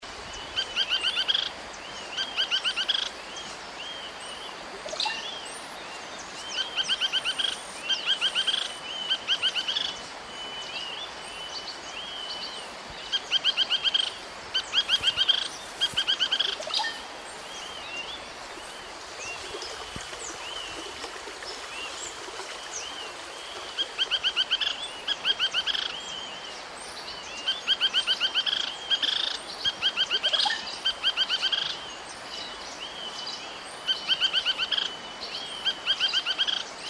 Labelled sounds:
Dark-breasted Spinetail (Synallaxis albigularis)
- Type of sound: call
- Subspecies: albigularis
- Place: Sector Colibrí, Cordillera del Cóndor (Zamora Chinchipe), Ecuador
- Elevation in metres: 1400
- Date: 2012-11-08 06:30